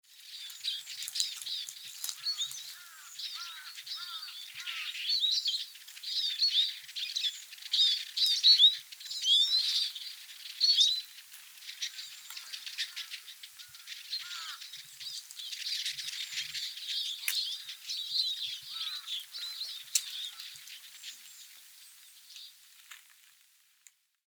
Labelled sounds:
Eurasian Siskin (Spinus spinus)
- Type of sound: flight call
- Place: Da'anshan, Beijing, Beijing Shi, China
- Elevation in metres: 650
- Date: 2021-01-22 11:00
- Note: Flight calls from a flock of c.a. 60 birds